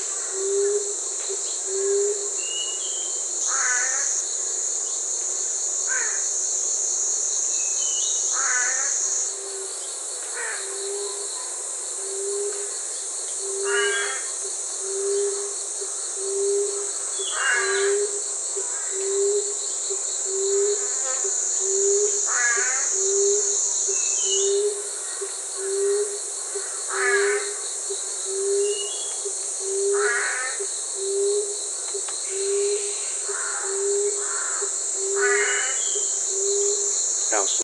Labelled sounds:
Common Emerald Dove (Chalcophaps indica)
- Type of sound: song